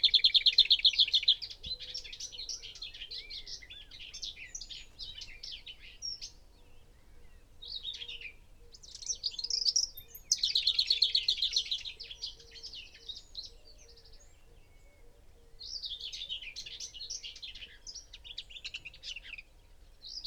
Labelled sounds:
Lesser Whitethroat (Curruca curruca)
- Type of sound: song